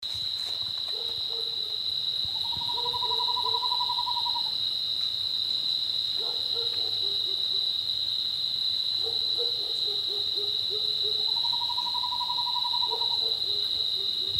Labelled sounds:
'Santa Marta' Screech-Owl (Megascops sp)
- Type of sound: song
- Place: RNA El Dorado, Sierra de Santa Marta, Magdalena, Colombia
- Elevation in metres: 2000
- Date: 2014-03-22 20:00